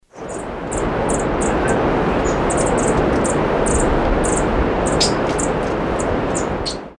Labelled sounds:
Pearled Treerunner (Margarornis squamiger)
- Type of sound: call
- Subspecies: perlatus
- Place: Azuay: Río Mazan, Ecuador
- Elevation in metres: 3200
- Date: 1995-02-15 08:40